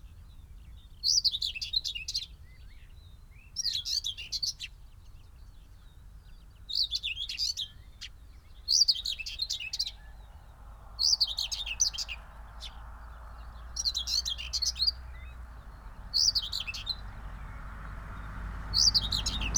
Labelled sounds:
Common Whitethroat (Curruca communis)
- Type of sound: song